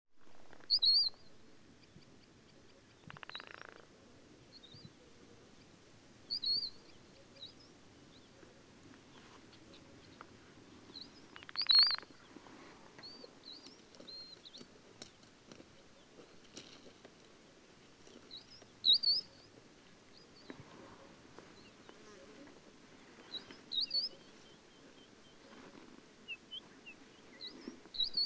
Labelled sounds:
Rufous-naped Lark (Mirafra africana)